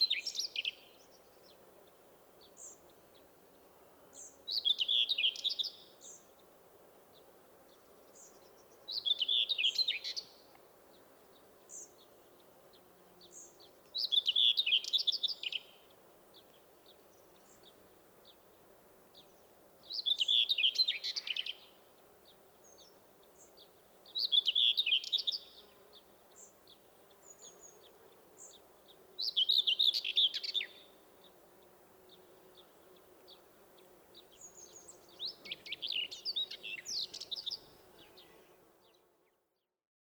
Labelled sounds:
Common Whitethroat (Curruca communis)
- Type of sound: song